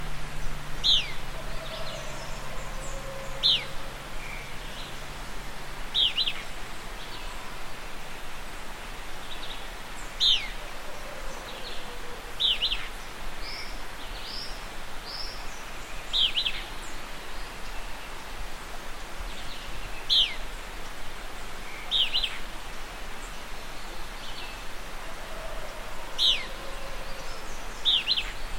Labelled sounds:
Euler's Flycatcher (Lathrotriccus euleri)
- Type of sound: call
- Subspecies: euleri
- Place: Rio Bonito de Baixo - Nova Friburgo - RJ, Brazil
- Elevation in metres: 850
- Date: 2018-08-11 07:00